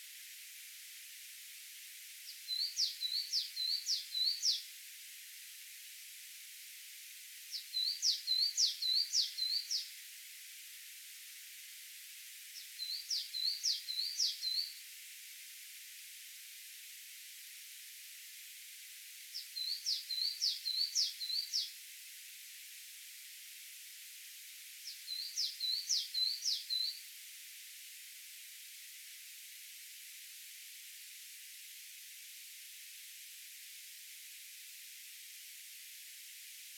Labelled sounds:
Coal Tit (Periparus ater)
- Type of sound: song